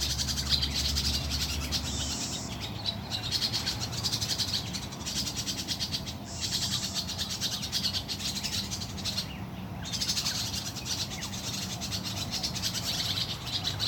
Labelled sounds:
White-gaped Honeyeater (Stomiopera unicolor)
- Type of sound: call